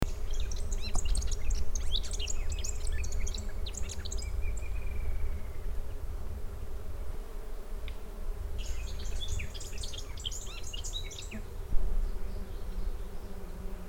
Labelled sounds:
Green-chinned Euphonia (Euphonia chalybea)
- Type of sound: song
- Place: Forestal Belga (Cruce Caballero), San Pedro, Misiones, Argentina
- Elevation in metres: 420
- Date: 2019-10-17 10:00